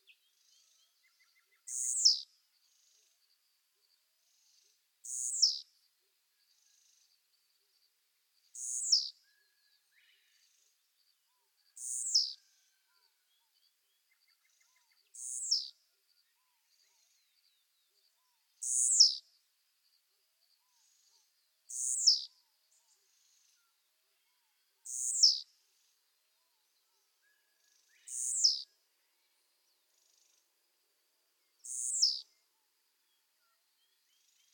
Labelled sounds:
Blue-black Grassquit (Volatinia jacarina)
- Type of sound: song